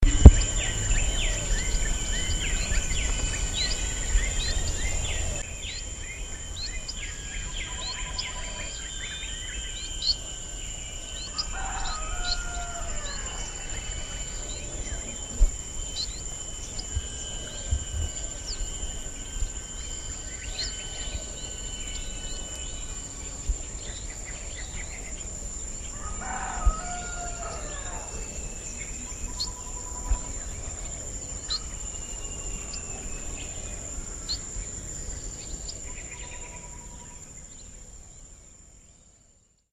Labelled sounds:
Dusky Munia (Lonchura fuscans)
- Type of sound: call
- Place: Semenggoh forest reserve, Sarawak, Malaysia
- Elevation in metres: 30
- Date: 2011-10-02